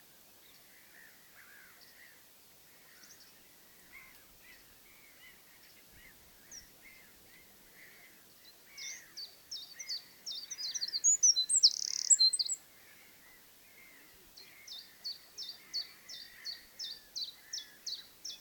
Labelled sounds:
Eurasian Wren (Troglodytes troglodytes)
- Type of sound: song